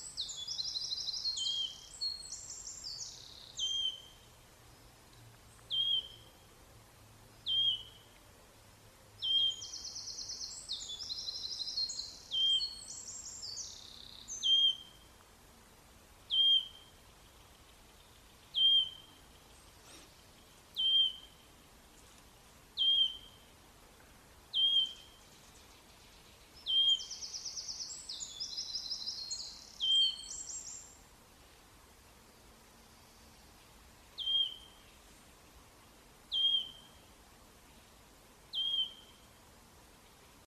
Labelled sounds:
Wood Warbler (Phylloscopus sibilatrix)
- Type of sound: call